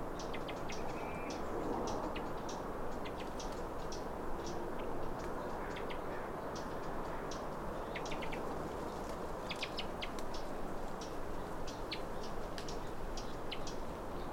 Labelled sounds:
Hermit Thrush (Catharus guttatus)
- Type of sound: call